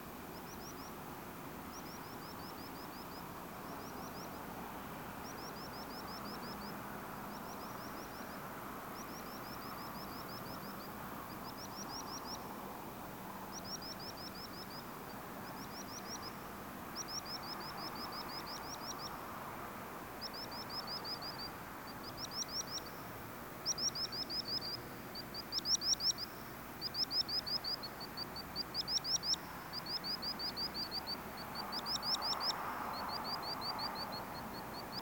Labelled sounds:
Common Sandpiper (Actitis hypoleucos)
- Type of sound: nocturnal flight call
- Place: Site de suivi de la migration des rapaces du défilé de l'Écluse (near Chevrier), Haute-Savoie, Auvergne-Rhône-Alpes, France
- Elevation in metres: 420
- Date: 2023-08-17 04:25